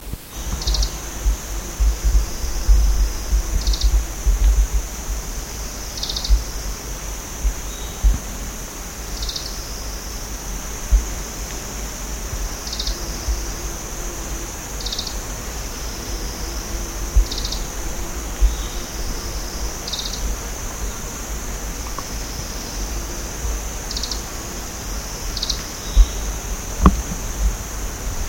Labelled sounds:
Sapphire Flycatcher (Ficedula sapphira)
- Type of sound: call
- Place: Tonkin; Fansipan Mts., near Sapa, O Qui Ho, Vietnam
- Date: 1997-10-24
- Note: Previously published on AVoCet as AV5122. Certainty: 100%. ID determined by: this series of trills made by what I presume to be Sapphire Flycatcher; the bird is a very small blue flycatcher with orange breast and head, the orange extending around the eye onto the lores; upperparts dark blue, perhaps brighter on the rump, quite long-tailed, most of the underparts gray [Ed.: description can only be this; recording matches XC 19356 and BSA sonagram very closely]. GPS: estimate from Google Earth